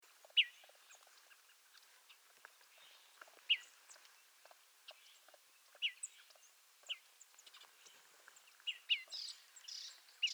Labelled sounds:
Western Bluebird (Sialia mexicana)
- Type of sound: call
- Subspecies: bairdi
- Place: Silver Creek, Cave Creek Canyon, Cochise County, Arizona, United States
- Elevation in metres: 1500
- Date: 2022-10-31 07:50